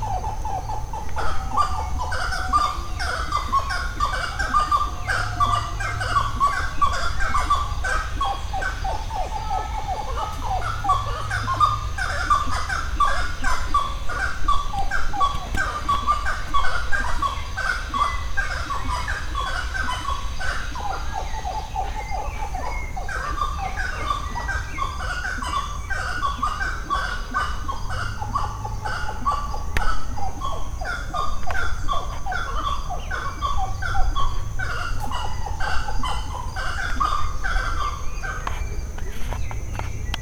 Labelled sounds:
Grey-cowled Wood Rail (Aramides cajaneus)
- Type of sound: song